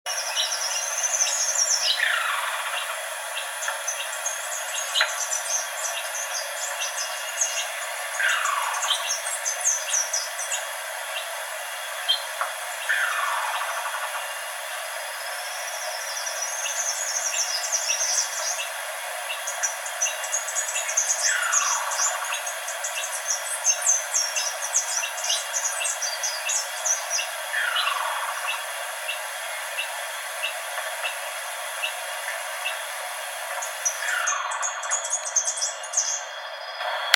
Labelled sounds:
Choco Tyrannulet (Zimmerius albigularis)
- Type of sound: call
- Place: Parque Natural Tatama, Colombia
- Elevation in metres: 1700
- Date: 2010-01-20 08:00
- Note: flock mixt